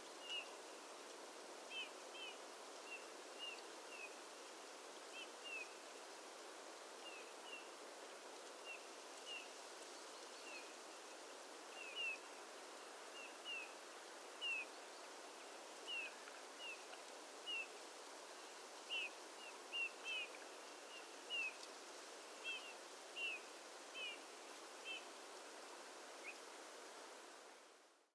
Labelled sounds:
Eurasian Bullfinch (Pyrrhula pyrrhula)
- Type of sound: flight call